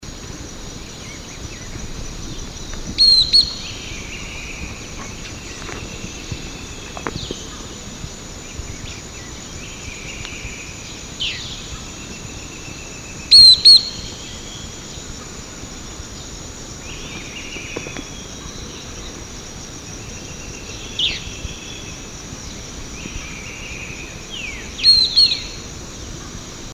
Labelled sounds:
Tumbes Pewee (Contopus punensis)
- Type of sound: call
- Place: Manabí: Río Ayampe, Ecuador
- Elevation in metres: 50
- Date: 1991-12-31 08:20